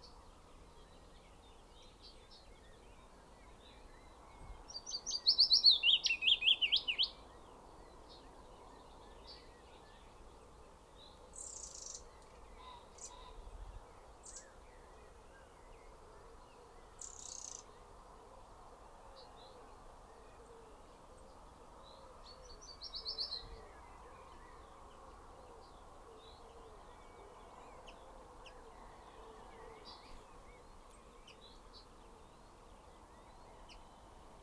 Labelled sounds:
Willow Warbler (Phylloscopus trochilus)
- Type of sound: song